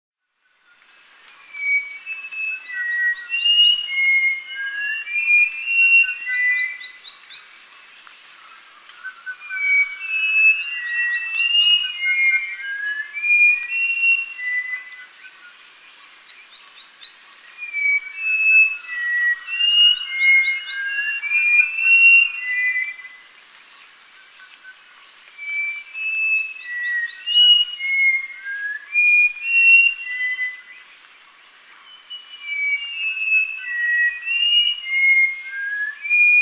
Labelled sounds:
Sooty-capped Babbler (Malacopteron affine)
- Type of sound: song
- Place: Deremakot forest reserve, Sabah, Borneo, Malaysia
- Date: 2017-02-08 06:30